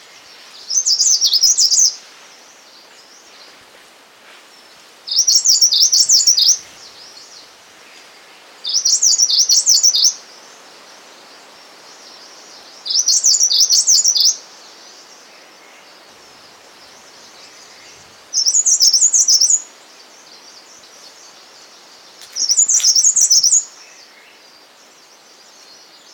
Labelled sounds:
Blyth's Leaf Warbler (Phylloscopus reguloides)
- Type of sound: song
- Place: Doi Inthanon National Park, Summit, Thailand
- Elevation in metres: 2500
- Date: 2014-03-04 07:30